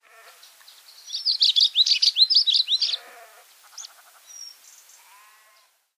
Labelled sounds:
Przevalski's Finch (Urocynchramus pylzowi)
- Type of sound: song
- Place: Xiangpishan, Hainan, Qinghai, China
- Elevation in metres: 3900
- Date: 2013-06-13 16:30